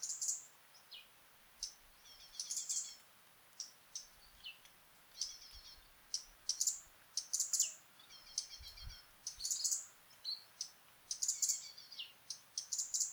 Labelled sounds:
Scarlet-backed Flowerpecker (Dicaeum cruentatum)
- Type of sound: call